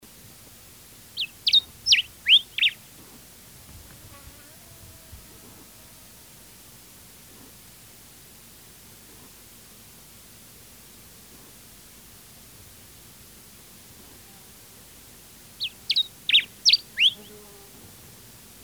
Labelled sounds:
Diuca Finch (Diuca diuca)
- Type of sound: song
- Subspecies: crassirostris
- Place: Salta: Tin Tin, PN Los Cardones, Argentina
- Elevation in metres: 2890
- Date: 2017-03-19 11:30
- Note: Singing from top of cactus. from time to time feeding on the cactus fruit. Echinopsis atacamensis cactus forest